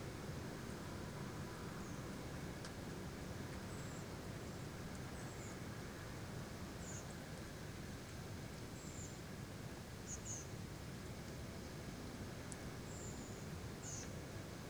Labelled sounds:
Redwing (Turdus iliacus)
- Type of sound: call, flight call, nocturnal flight call
- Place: Arrondissement de la Rochelle (near Saint-Xandre), Charente-Maritime, Nouvelle-Aquitaine, France
- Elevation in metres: 20
- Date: 2023-01-26 04:31